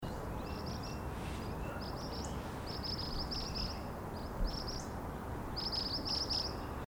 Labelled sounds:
Ashy Minivet (Pericrocotus divaricatus)
- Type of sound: flight call
- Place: Beijing, Yuanmingyuan Park, China
- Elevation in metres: 50
- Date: 2022-05-15 07:30